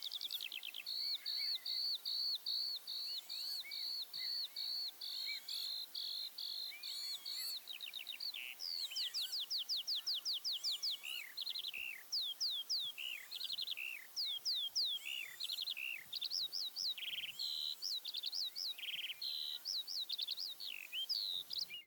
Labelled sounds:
Eurasian Skylark (Alauda arvensis)
- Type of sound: song